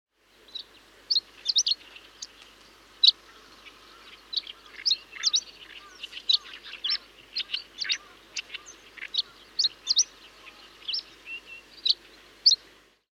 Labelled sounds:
Chestnut-eared Bunting (Emberiza fucata)
- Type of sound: song
- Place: Karuizawa fields, Nagano Prefecture, Japan
- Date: 2015-05-18 13:00